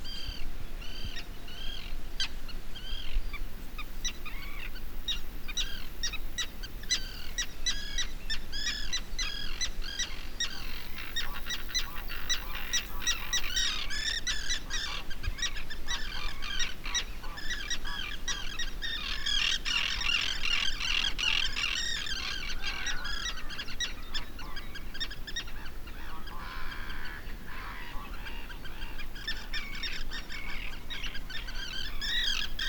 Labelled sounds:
Common Tern (Sterna hirundo)
- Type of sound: alarm call
- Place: Brandenburg (near Zehdenick), Brandenburg, Germany
- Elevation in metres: 50
- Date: 2017-07-05 18:00
- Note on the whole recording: A small colony with 8 birds among black-headed gulls. A hooded crow aproached and settled on a tree near to one of the nests. These are calls uttered by terns that attacked the crow